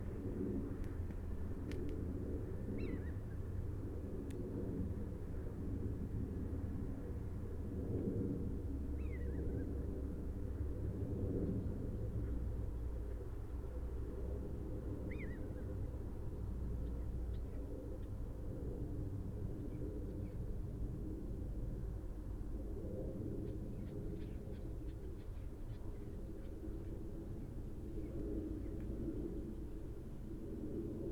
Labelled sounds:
Common Buzzard (Buteo buteo)
- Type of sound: call, flight call
- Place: Ryedale District (near West Lutton), North Yorkshire, England, United Kingdom
- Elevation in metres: 90
- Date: 2019-01-29 08:33